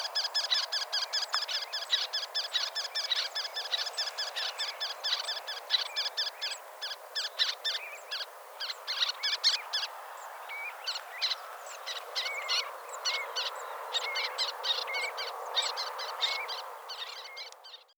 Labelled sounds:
Little Tern (Sternula albifrons)
- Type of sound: call
- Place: Canal de l'étang de Campignol (near Gruissan), Aude, Occitanie, France
- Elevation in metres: 0
- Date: 2023-05-25 19:00